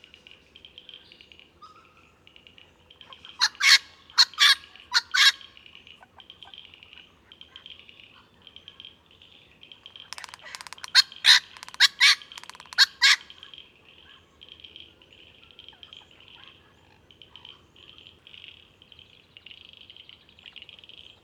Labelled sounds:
Little Wattlebird (Anthochaera chrysoptera)
- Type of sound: song